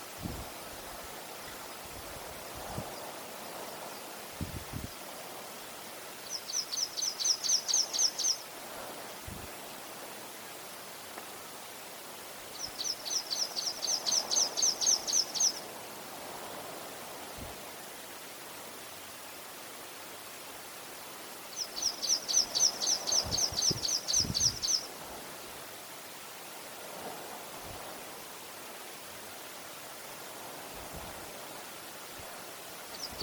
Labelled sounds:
Water Pipit (Anthus spinoletta)
- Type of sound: song